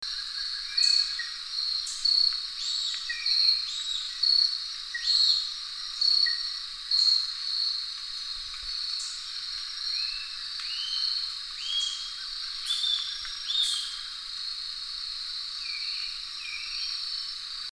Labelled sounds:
Grey-crowned Flatbill (Tolmomyias poliocephalus)
- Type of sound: song
- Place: Prado, Bahia, Brazil
- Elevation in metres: 60
- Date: 2020-09-21 06:30